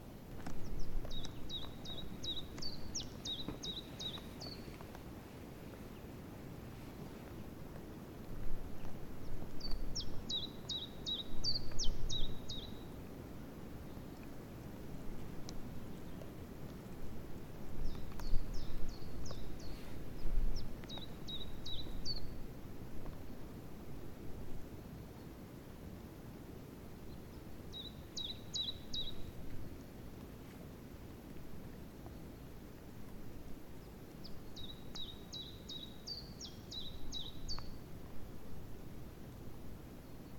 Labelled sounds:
Common Chiffchaff (Phylloscopus collybita)
- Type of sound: call, song
- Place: Altmarkkreis Salzwedel (near Klötze), Sachsen-Anhalt, Germany
- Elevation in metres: 60
- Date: 2021-04-12 18:25
- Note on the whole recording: aberrant song